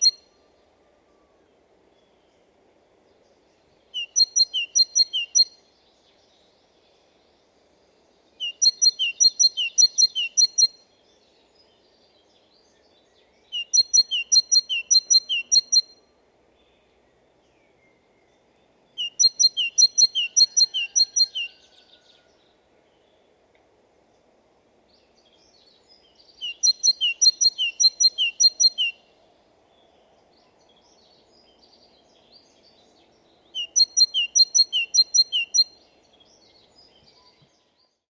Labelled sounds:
Great Tit (Parus major)
- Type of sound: song